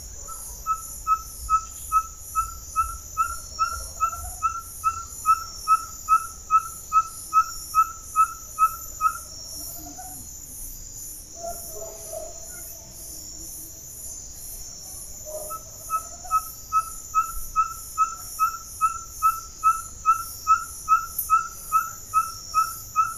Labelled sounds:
Ferruginous Pygmy Owl (Glaucidium brasilianum)
- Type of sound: aberrant, song
- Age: adult
- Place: Maceió, Maceió, Alagoas, Brazil
- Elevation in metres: 70
- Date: 2022-08-11 21:00